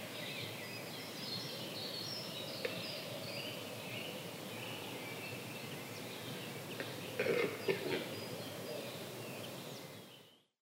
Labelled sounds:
Western Capercaillie (Tetrao urogallus)
- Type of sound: call